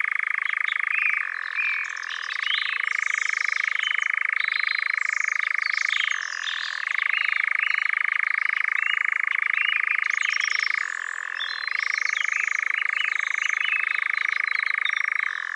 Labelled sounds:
European Nightjar (Caprimulgus europaeus)
- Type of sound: song